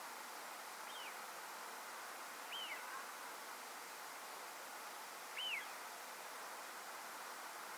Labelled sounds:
Eurasian Wigeon (Mareca penelope)
- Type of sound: nocturnal flight call
- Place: Coulaines, Sarthe, Pays de la Loire, France
- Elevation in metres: 50
- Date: 2020-11-04 23:30